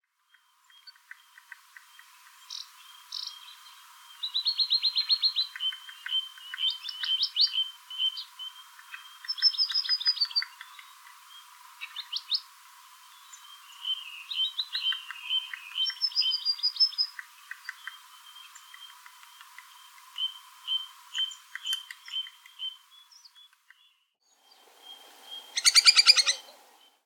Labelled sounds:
Cardinal Woodpecker (Dendropicos fuscescens)
- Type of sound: Bell cricket, call, drumming
- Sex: male
- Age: adult
- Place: City of Matlosana (near Klerksdorp), Southern DC, North West, South Africa
- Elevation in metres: 1400
- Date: 2021-04-06 16:30
- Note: Bird tapping tree trunk. Towards the end it gives typical call as well